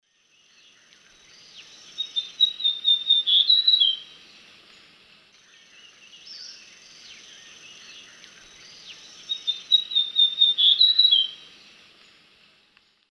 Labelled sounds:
Grey-and-gold Warbler (Myiothlypis fraseri)
- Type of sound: song
- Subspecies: ochraceicrista
- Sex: male
- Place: Guayas: Cerro Blanco, Ecuador
- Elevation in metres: 100
- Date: 2001-02-20